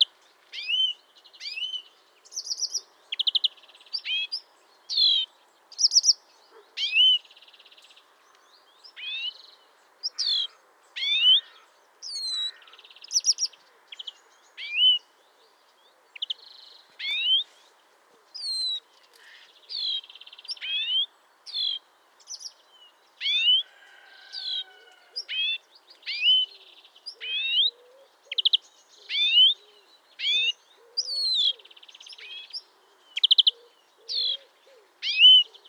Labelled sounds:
European Greenfinch (Chloris chloris)